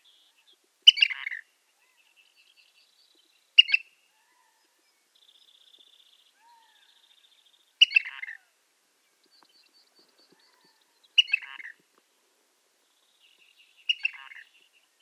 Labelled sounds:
Ash-throated Flycatcher (Myiarchus cinerascens)